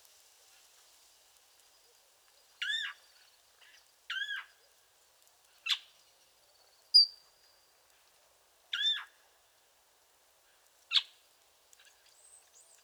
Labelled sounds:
Blue Mockingbird (Melanotis caerulescens)